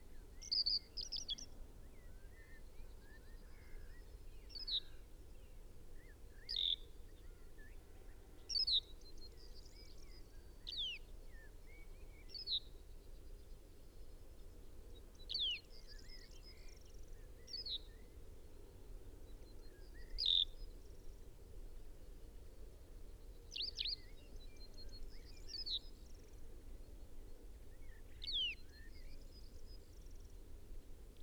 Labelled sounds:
Eurasian Skylark (Alauda arvensis)